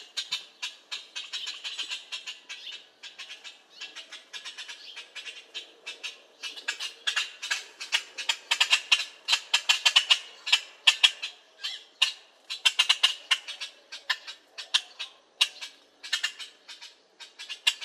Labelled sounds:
Great-tailed Grackle (Quiscalus mexicanus)